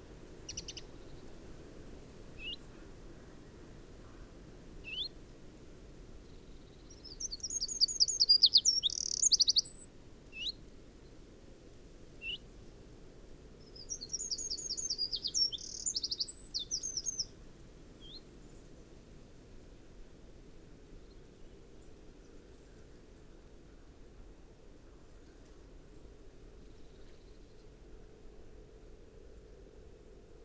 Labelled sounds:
Willow Warbler (Phylloscopus trochilus)
- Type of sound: call